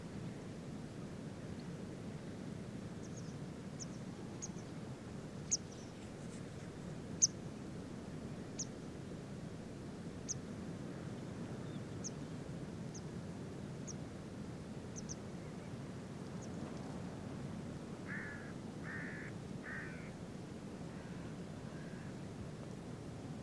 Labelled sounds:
Grey Wagtail (Motacilla cinerea)
- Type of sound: flight call
- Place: Barleycove, County Cork, Ireland
- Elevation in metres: 0
- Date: 2022-11-18 07:30